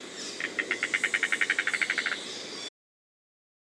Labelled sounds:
Mangrove Cuckoo (Coccyzus minor)
- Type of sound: call
- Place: Balata, Gros Islet, St Lucia
- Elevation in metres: 40
- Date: 2005-07-13 07:00
- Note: distant rattling call